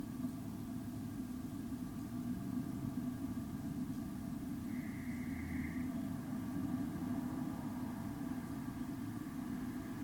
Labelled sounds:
Western Barn Owl (Tyto alba)
- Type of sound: nocturnal flight call
- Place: Ireland (near Waterford), Kilkenny, County Kilkenny, Ireland
- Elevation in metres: 40
- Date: 2020-06-09 23:30